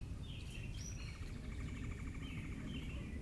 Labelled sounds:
Red-bellied Woodpecker (Melanerpes carolinus)
- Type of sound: call
- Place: Oyster Bay, Nassau, New York, United States
- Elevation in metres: 10
- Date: 2013-06-30 18:30